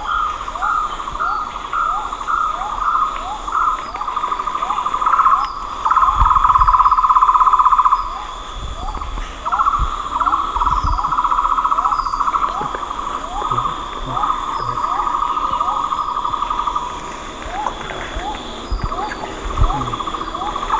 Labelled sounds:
Flame-fronted Barbet (Psilopogon armillaris)
- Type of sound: song